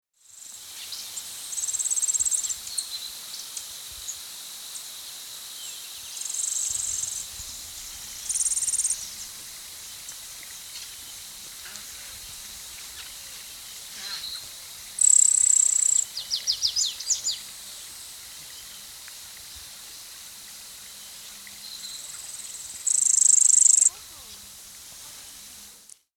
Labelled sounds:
Yellow-faced Grassquit (Tiaris olivaceus)
- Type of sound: song
- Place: Bosque Bremen, Quindio, Colombia
- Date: 2010-01-03 08:15